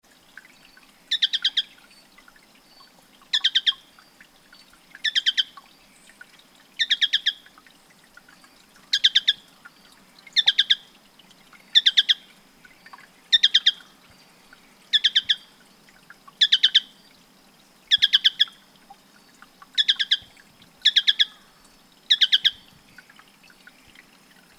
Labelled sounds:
Mouse-colored Tapaculo (Scytalopus speluncae)
- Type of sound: chamado
- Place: Núcleo Caboclos - PETAR, Apiai-SP, São Paulo, Brazil
- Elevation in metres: 830
- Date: 2017-03-23 08:10
- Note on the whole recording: remarks:Em um emaranhado de taquara; perch-height:0.5m; habitat:Mata Atlântica - altitude; recorder:Sony PCM-M10; microphone:Sennheiser ME-066; volume setting:5.; weather:Nublado